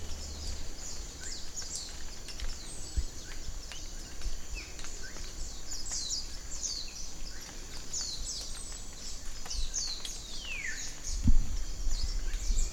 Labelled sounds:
Warbling White-eye (Zosterops japonicus)
- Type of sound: song
- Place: Masohi-Wahai Hwy., descent towards Wahai, Indonesia
- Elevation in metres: 850
- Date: 2013-02-13 10:00